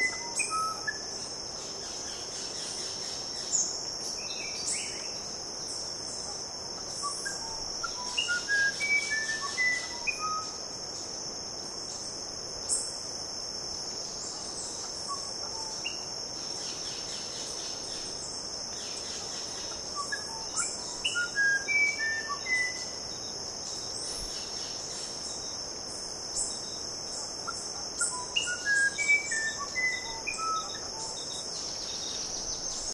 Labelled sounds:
Musician Wren (Cyphorhinus arada)
- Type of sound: song